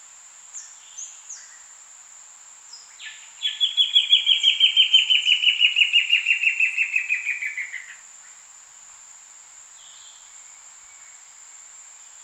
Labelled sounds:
Ash-breasted Antbird (Myrmoborus lugubris)
- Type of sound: song